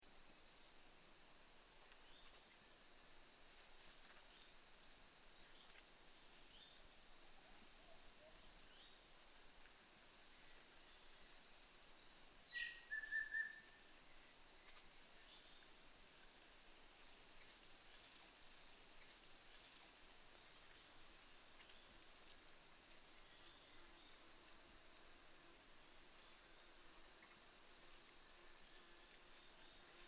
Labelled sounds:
Masked Fruiteater (Pipreola pulchra)
- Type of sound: call
- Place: Bosque Shollet, Villa Rica-Oxapampa Road, Pasco, Peru
- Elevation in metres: 2200
- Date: 2011-09-28 07:30
- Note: natural vocalization; calls from a male bird, with one off-target call from a female at 21s